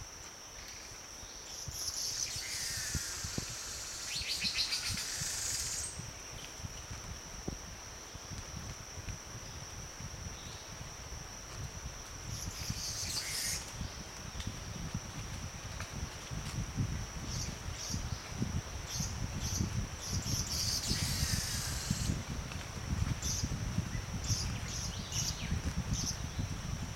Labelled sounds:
Giant Weaver (Ploceus grandis)
- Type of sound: song